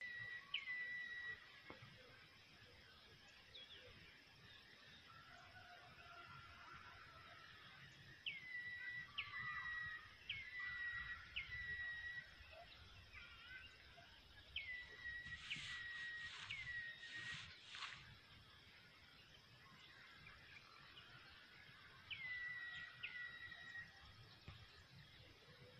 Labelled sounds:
Northern Fiscal (Lanius humeralis)
- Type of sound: song
- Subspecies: humeralis
- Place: Mandegee farm, oloitoktok, Kenya
- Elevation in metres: 1500
- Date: 2020-11-29 17:15
- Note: heard on top of a wilddate palm